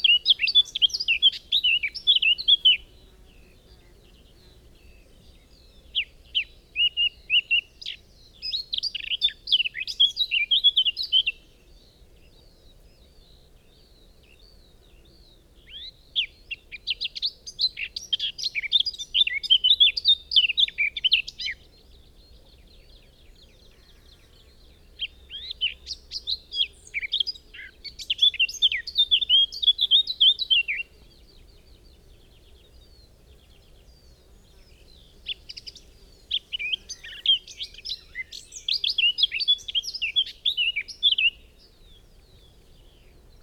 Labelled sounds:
Eurasian Blackcap (Sylvia atricapilla)
- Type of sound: song